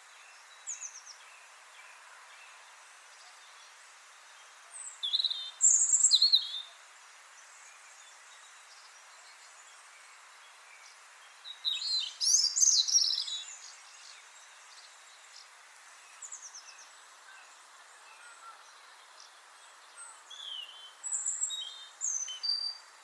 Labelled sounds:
European Robin (Erithacus rubecula)
- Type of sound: song